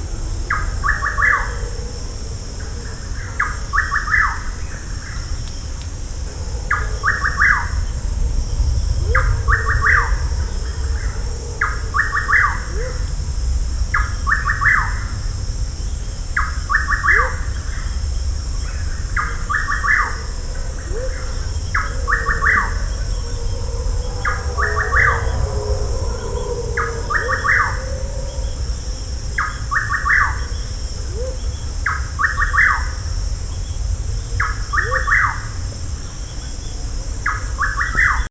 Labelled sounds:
Rufous Nightjar (Antrostomus rufus)